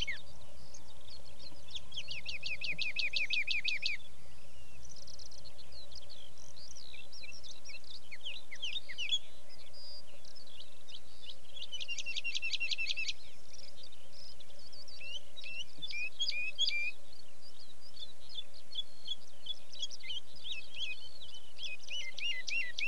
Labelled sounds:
Woodlark (Lullula arborea)
- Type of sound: song